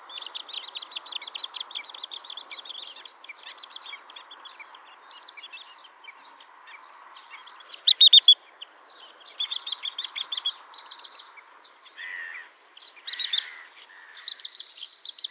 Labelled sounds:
Wood Sandpiper (Tringa glareola)
- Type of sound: alarm call, call, flight call, short call
- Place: Saint-Laurent-d'Aigouze, Gard, Occitanie, France
- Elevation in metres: 0
- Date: 2017-07-30 06:30